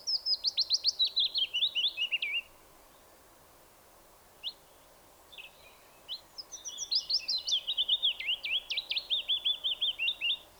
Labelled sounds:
Willow Warbler (Phylloscopus trochilus)
- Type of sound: song